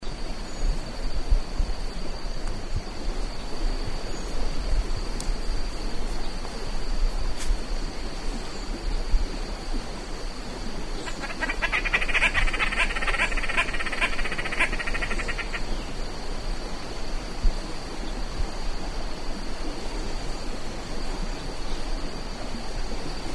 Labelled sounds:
Henna-capped Foliage-gleaner (Clibanornis rectirostris)
- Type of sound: duet, song
- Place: Alto Paraíso de Goiás, GO, Brazil
- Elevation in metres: 1100
- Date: 2010-02-08 08:41